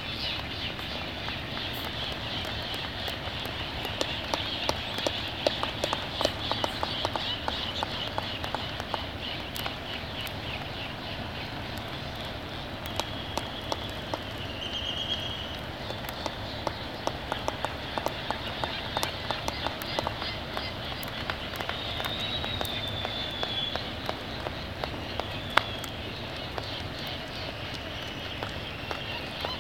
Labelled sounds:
Laysan Albatross (Phoebastria immutabilis)